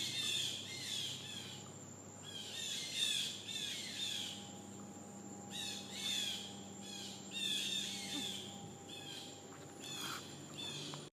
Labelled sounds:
Blue Jay (Cyanocitta cristata)